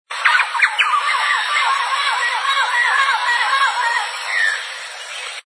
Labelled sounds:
Southern Mealy Amazon (Amazona farinosa)
- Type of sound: song
- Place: Puesto Limonal, Parque Nacional Manu, Madre de Dios, Peru
- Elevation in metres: 650
- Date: 2006-09-22